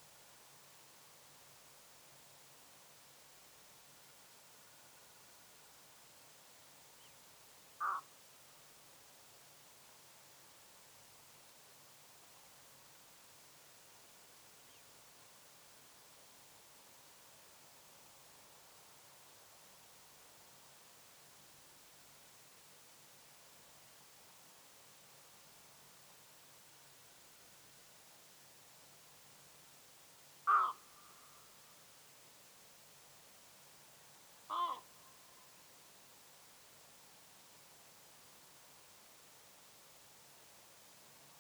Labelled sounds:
Eurasian Bittern (Botaurus stellaris)
- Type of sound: nocturnal flight call